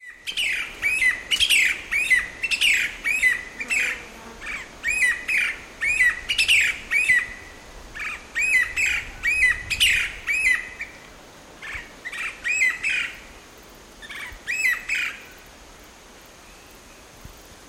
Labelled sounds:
Black Nunbird (Monasa atra)
- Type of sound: song
- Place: Rio Grande forest reserve, Bolívar, Venezuela
- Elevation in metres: 160
- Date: 2015-02-05 00:00